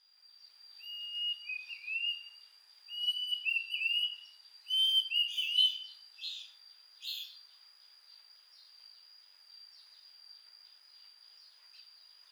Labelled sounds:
Plaintive Cuckoo (Cacomantis merulinus)
- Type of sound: song
- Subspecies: querulus
- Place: Ban Phonpapao, Vientiane, Vientiane Prefecture, Laos
- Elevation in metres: 170
- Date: 2020-05-05 09:00